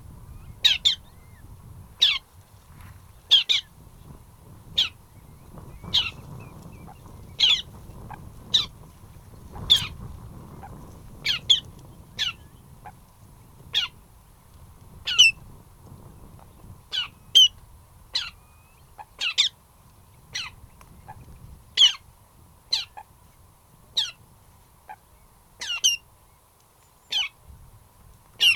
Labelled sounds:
Virginia Rail (Rallus limicola)